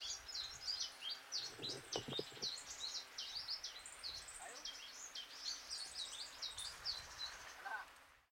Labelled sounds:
Common Chiffchaff (Phylloscopus collybita)
- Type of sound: song
- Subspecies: tristis
- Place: Rann Riders, India
- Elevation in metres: 30
- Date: 2020-02-12 14:00
- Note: Short snatch of song from bird in dense trees by small pond; not seen